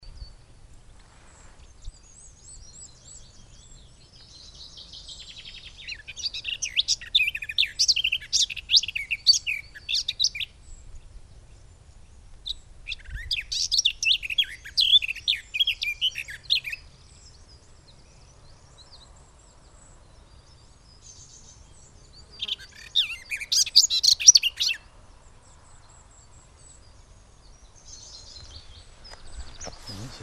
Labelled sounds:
Garden Warbler (Sylvia borin)
- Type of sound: song
- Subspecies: borin
- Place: Ashdown Forest, Sussex, United Kingdom
- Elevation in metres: 220
- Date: 2014-06-21 07:30